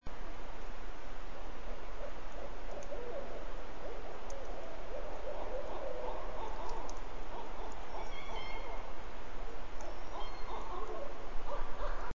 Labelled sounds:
Barred Owl (Strix varia)
- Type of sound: call, song
- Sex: female, male
- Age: adult
- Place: Big Creek, Linn County, Oregon, United States
- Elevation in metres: 500
- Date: 2022-04-15 20:45
- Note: STVA caterwauls and higher pitched probably female calls. Recorded with a Song Meter 4